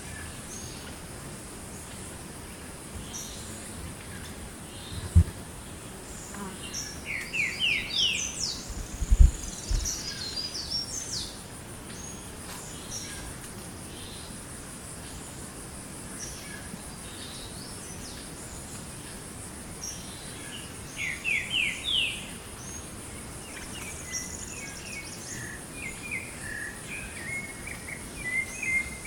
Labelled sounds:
Green-winged Saltator (Saltator similis)